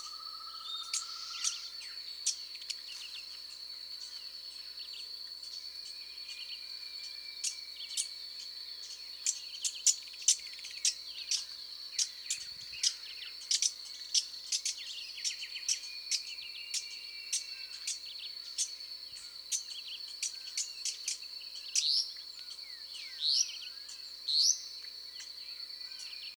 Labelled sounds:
Orange-eyed Thornbird (Phacellodomus erythrophthalmus)